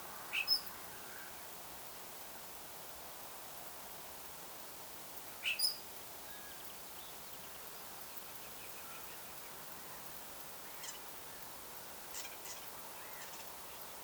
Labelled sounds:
Common Starling (Sturnus vulgaris)
- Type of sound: alarm call, call, flight call, various calls
- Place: Villepreux, Yvelines, Île-de-France, France
- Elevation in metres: 80
- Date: 2020-03-24 05:00